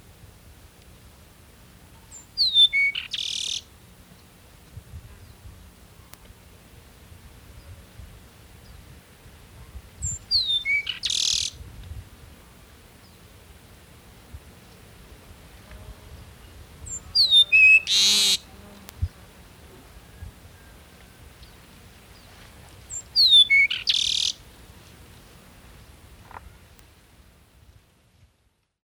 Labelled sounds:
Peruvian Meadowlark (Leistes bellicosus)
- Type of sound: song